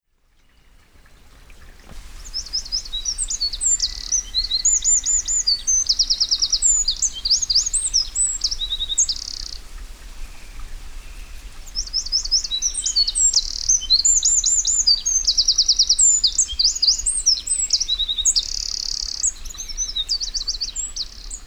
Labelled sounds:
Eurasian Wren (Troglodytes troglodytes)
- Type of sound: song
- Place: Naturpark Stromberg-Heuchelberg, Baden-Württemberg, Germany
- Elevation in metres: 340
- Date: 2015-03-16
- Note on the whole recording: Sings frantically in the beginning, cools down a bit later. Second Wren around. Close to ground. Morning. Streamlet in mixed forest